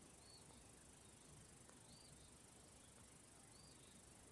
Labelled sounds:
Eastern Phoebe (Sayornis phoebe)
- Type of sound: call
- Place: Grandes-Piles, Mékinac, Québec, Canada
- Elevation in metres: 130
- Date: 2019-07-20 06:50